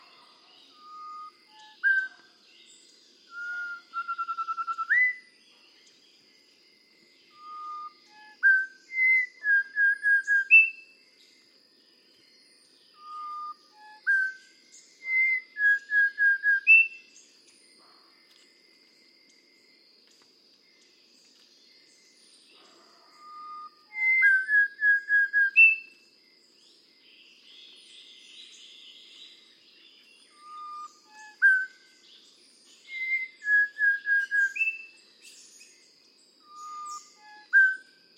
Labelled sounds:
Niceforo's Wren (Thryophilus nicefori)
- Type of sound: song
- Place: Reinita Cielo Azul ProAves Reserve, Santander, Colombia
- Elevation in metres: 1400
- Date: 2016-12-25 07:00